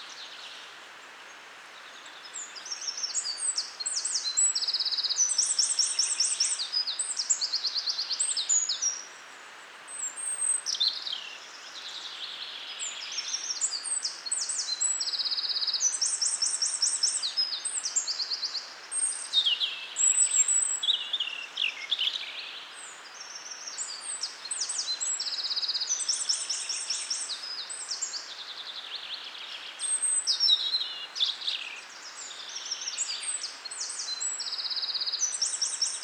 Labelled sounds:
Eurasian Wren (Troglodytes troglodytes)
- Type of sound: song